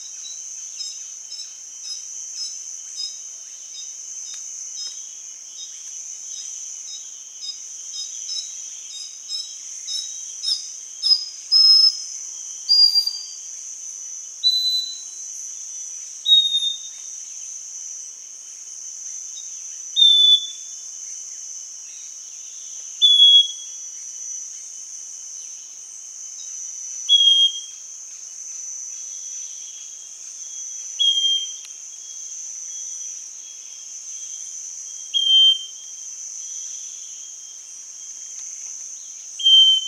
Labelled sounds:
Southern Nightingale-Wren (Microcerculus marginatus)
- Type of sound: song
- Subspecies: squamulatus
- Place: Reserva Natural Cauquitá, Colombia
- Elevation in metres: 1100
- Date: 2023-07-14 10:30